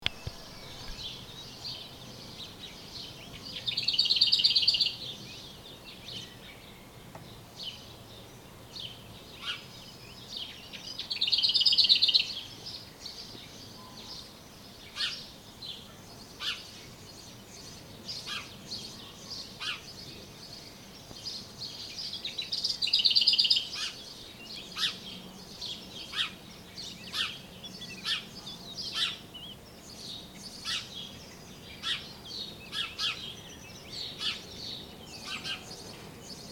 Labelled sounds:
Lesser Whitethroat (Curruca curruca)
- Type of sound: song
- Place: Gmina Trzebinia, Chrzanów County, Lesser Poland Voivodeship, Poland
- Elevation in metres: 420
- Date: 2014-04-29 07:00